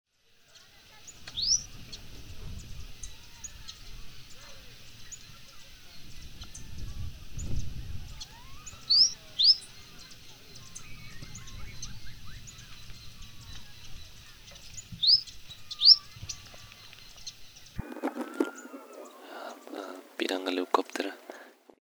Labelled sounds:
White-winged Tanager (Piranga leucoptera)
- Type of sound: call
- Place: Parque Nacional Cerro Verde, El Salvador
- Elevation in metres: 2000
- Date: 2015-11-27 15:30